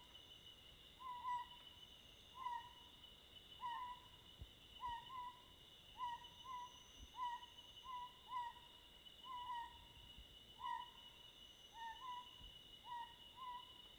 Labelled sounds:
Sao Tome Scops Owl (Otus hartlaubi)